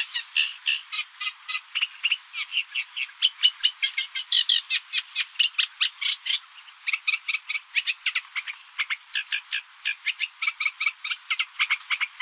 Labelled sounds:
Eurasian Reed Warbler (Acrocephalus scirpaceus)
- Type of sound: song